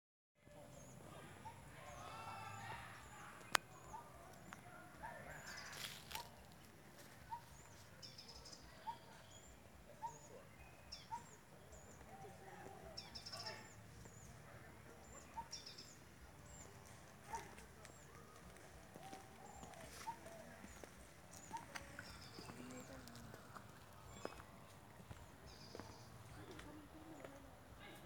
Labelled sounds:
Coppersmith Barbet (Psilopogon haemacephalus)
- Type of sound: song
- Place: Tambon Nang Lae, Amphoe Mueang Chiang Rai, Chang Wat Chiang Rai, Thailand
- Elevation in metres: 400
- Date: 2018-10-06 09:30
- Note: I need help for ID. Record at Black House